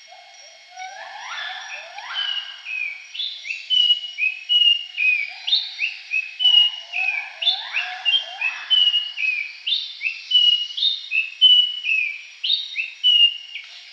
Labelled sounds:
Grey-breasted Babbler (Malacopteron albogulare)
- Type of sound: song